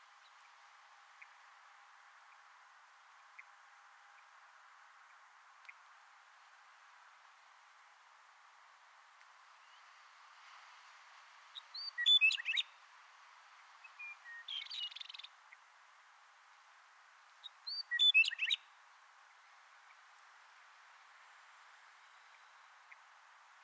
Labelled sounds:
Western Meadowlark (Sturnella neglecta)